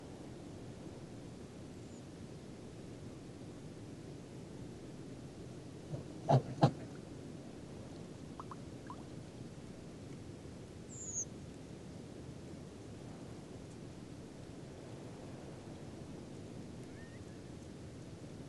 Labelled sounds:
Redwing (Turdus iliacus)
- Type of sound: nocturnal flight call
- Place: Barleycove, County Cork, Ireland
- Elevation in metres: 0
- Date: 2022-12-06 04:00